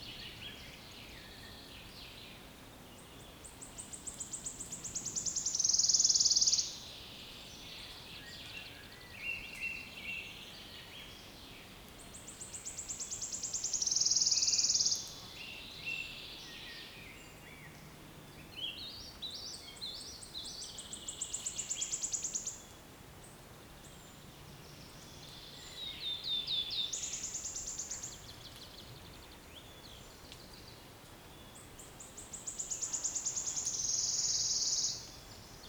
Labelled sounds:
Wood Warbler (Phylloscopus sibilatrix)
- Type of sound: song